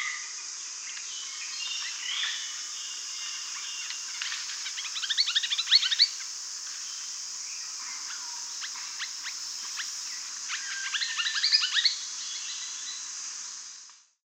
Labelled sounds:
Scarlet Minivet (Pericrocotus speciosus)
- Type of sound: call